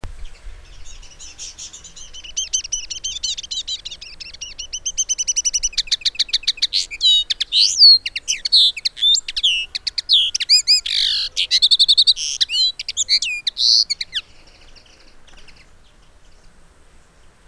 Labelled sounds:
Common Linnet (Linaria cannabina)
- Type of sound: song
- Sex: male
- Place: Janowica village, Poland
- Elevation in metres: 170
- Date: 2014-07-14 11:00